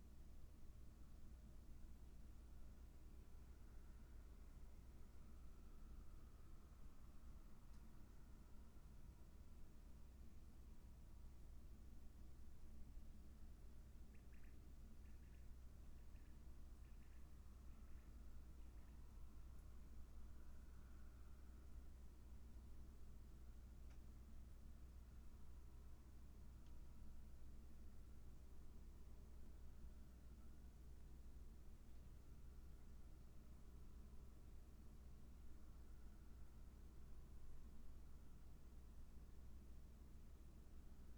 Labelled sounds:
Common Quail (Coturnix coturnix)
- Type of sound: nocturnal flight call